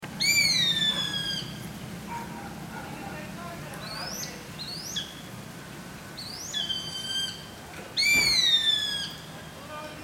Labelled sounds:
Grey Hawk (Buteo plagiatus)
- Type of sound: call
- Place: Mejicanos, San Salvador, San Salvador, El Salvador
- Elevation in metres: 750
- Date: 2014-04-15 09:30